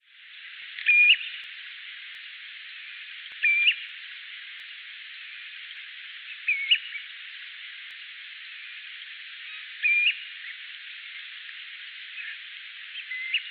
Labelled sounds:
Common Ringed Plover (Charadrius hiaticula)
- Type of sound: call
- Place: Momas, Pyrénées-Atlantiques, Aquitaine, France
- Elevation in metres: 150
- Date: 2013-09-22 18:30
- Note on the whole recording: 5-6 birds calling at the edge of a lake